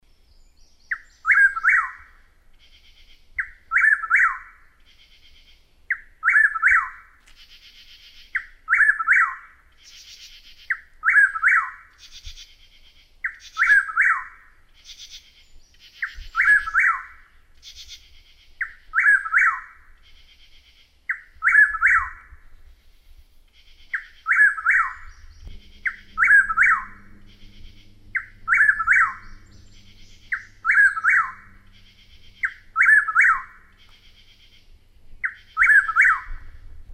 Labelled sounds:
Chuck-will's-widow (Antrostomus carolinensis)
- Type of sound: song
- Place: Foothills Parkway, Walland, Tennessee, United States
- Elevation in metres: 1000
- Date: 2011-06-29